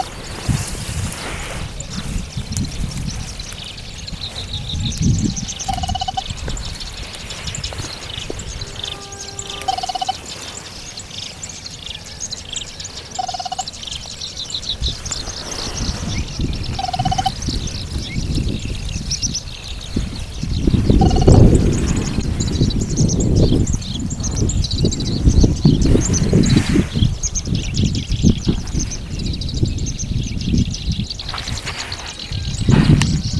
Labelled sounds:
Band-bellied Crake (Zapornia paykullii)
- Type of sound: song